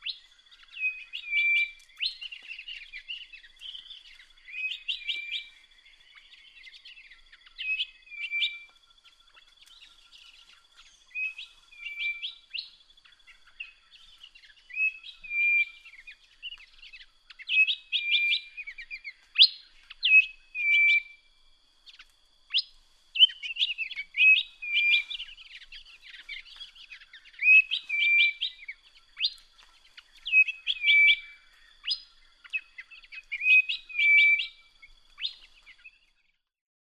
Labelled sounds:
Pale-breasted Illadopsis (Illadopsis rufipennis)
- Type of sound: song